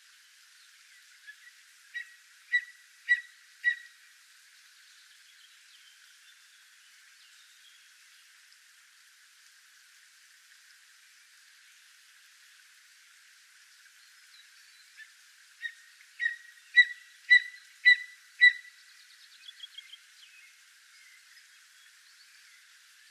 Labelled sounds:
Lesser Spotted Eagle (Clanga pomarina)
- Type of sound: begging call